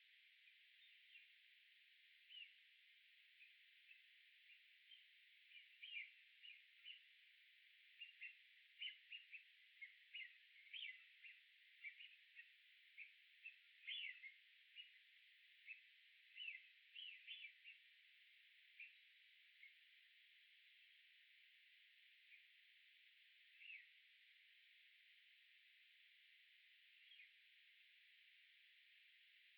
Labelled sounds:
Eurasian Wigeon (Mareca penelope)
- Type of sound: nocturnal flight call
- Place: Nijmegen, Nijmegen, Gelderland, Netherlands
- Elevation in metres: 30
- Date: 2021-03-23 21:59